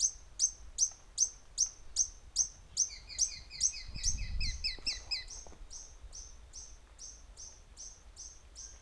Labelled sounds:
Plain-breasted Hawk (Accipiter ventralis)
- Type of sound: call
- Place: Montezuma Peak Road, Pueblo Rico, Risaralda, W Andes - Tatama National Park, Colombia
- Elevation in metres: 2400
- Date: 2015-10-13 07:00
- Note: Most probably Accipiter striatus ventralis. I'll be grateful if you can help me to check